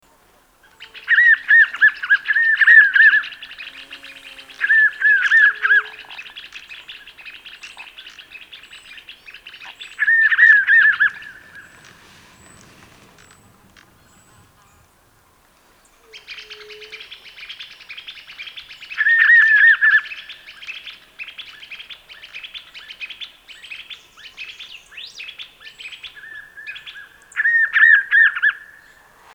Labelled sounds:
Chaco Puffbird (Nystalus striatipectus)
- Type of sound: song
- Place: Rio Mizque canyon mouth, W Saipina, Santa Cruz, Bolivia
- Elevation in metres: 1400
- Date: 2013-08-17 09:50
- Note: song from a pair of birds perched near the top of a large bush in dense, dry scrub on a steep rocky gully